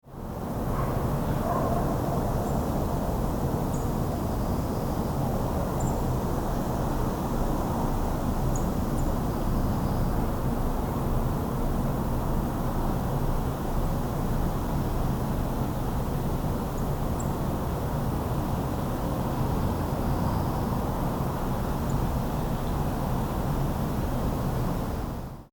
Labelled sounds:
Song Thrush (Turdus philomelos)
- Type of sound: flight call, nocturnal flight call
- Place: Pihlajamäki, Helsinki, Uusimaa, Finland
- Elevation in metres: 40
- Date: 2019-09-11 00:52